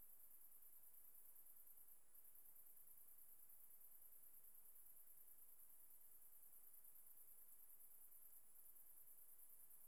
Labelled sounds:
Speckled Bush-cricket (Leptophyes punctatissima)
- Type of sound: calling song
- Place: Vaals, Vijlen, Netherlands
- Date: 2021-09-03 20:49